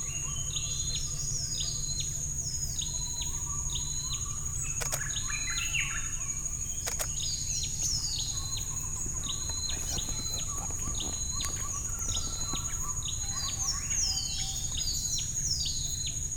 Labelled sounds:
Dark-necked Tailorbird (Orthotomus atrogularis)
- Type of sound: song